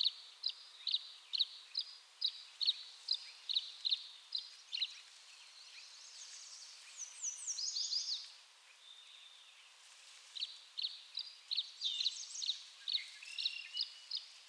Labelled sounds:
Tree Swallow (Tachycineta bicolor)
- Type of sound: flight call